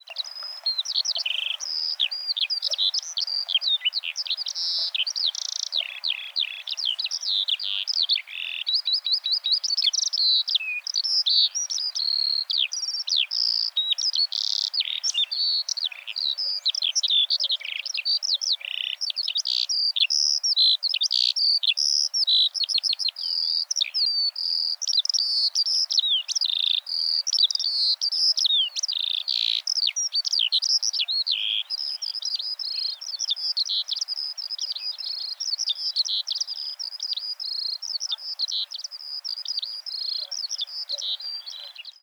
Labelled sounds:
Eurasian Skylark (Alauda arvensis)
- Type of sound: song
- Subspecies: arvensis
- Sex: male
- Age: adult
- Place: King's Lynn and West Norfolk District (near Holme-next-the-Sea), Norfolk, England, United Kingdom
- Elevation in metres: 0
- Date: 2023-05-10 10:00